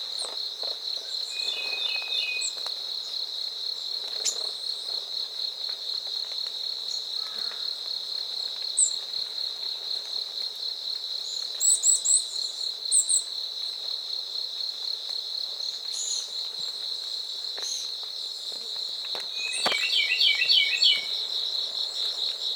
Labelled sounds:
Ryukyu Robin (Larvivora komadori)
- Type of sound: song